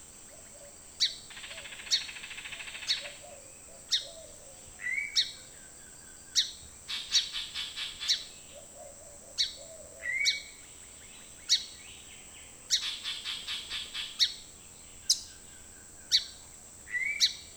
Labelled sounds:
Song Sparrow (Melospiza melodia)
- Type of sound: call